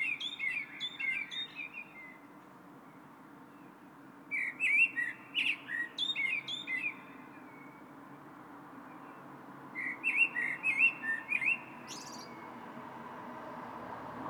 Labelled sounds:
Common Blackbird (Turdus merula)